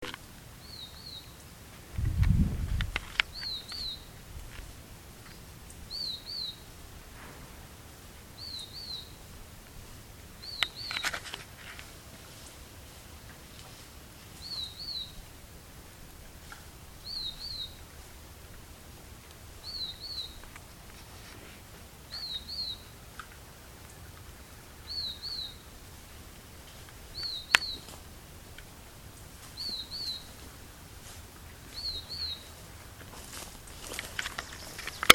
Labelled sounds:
Velvet-fronted Euphonia (Euphonia concinna)
- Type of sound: song
- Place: Girardot, Cundinamarca, Colombia
- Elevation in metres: 290
- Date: 2015-08-05 07:30